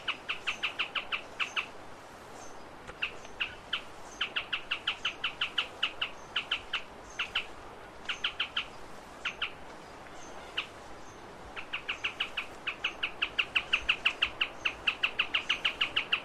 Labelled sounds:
White-crowned Tapaculo (Scytalopus atratus)
- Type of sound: song